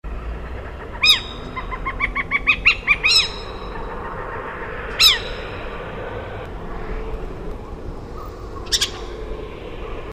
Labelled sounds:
Little Owl (Athene noctua)
- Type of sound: alarm call
- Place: Palazzolo sull'Oglio, Provincia di Brescia, Lombardia, Italy
- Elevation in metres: 180
- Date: 2015-09-17 23:15